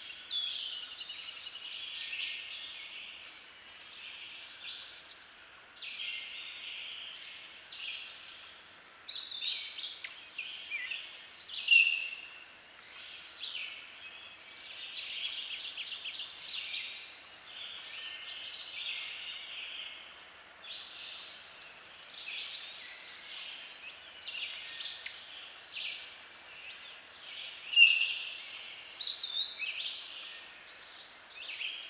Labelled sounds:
Baltimore Oriole (Icterus galbula)
- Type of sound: call